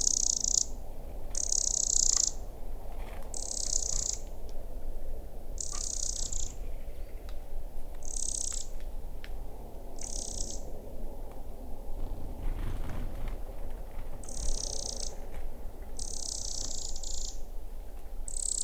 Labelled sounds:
Eurasian Wren (Troglodytes troglodytes)